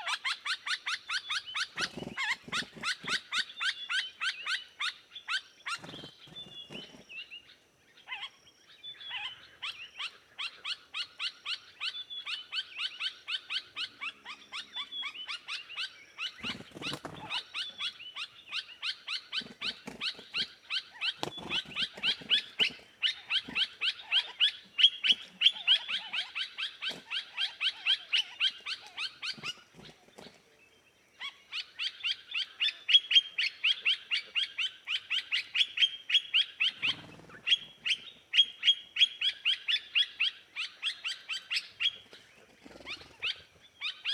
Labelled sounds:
Dark-capped Bulbul (Pycnonotus tricolor)
- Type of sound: call